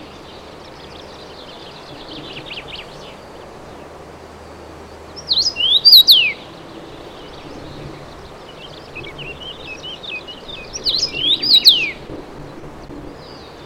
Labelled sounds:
Common Rosefinch (Carpodacus erythrinus)
- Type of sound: song